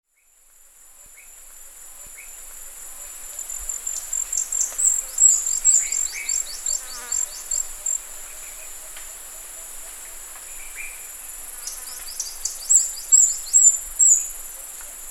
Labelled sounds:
Red-keeled Flowerpecker (Dicaeum australe)
- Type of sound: song
- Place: Hamut, Baliuag, Sierra Madre Mountains, Luzon, Philippines
- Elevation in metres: 800